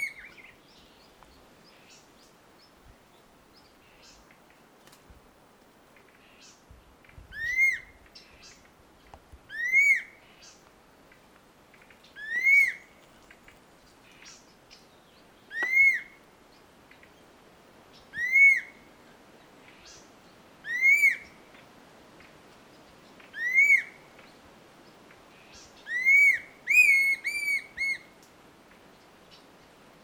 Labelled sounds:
Ochraceous Attila (Attila torridus)